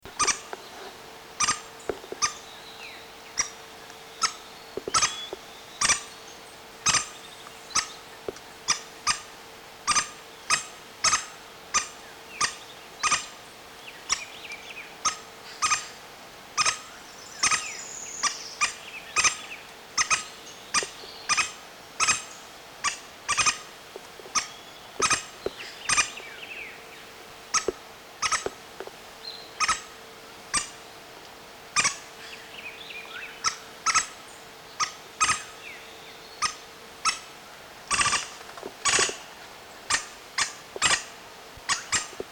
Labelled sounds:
Guayaquil Woodpecker (Campephilus gayaquilensis)
- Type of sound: call
- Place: near Sozoranga, Loja, Ecuador
- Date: 1991-02-04
- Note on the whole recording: Previously published on AVoCet as AV10215. Certainty: 100%. ID determined by: seen. GPS: Google Earth